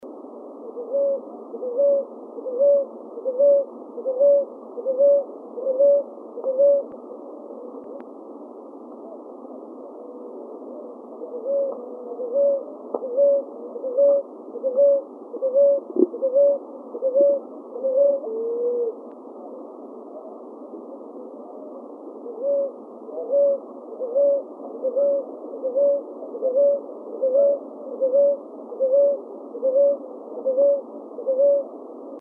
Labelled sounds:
Ruddy Ground Dove (Columbina talpacoti)
- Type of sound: song
- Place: Inhotim, Brumadinho, Minas Gerais State, Brazil
- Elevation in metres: 770
- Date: 2008-03-19